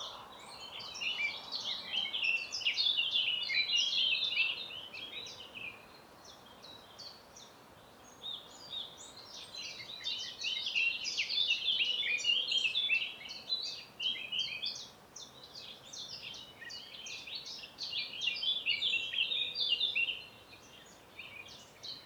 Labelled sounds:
Garden Warbler (Sylvia borin)
- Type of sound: song